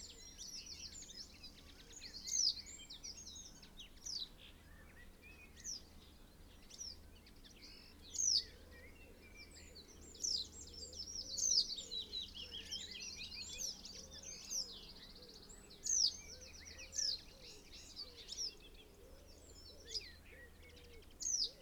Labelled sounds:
Western Yellow Wagtail (Motacilla flava)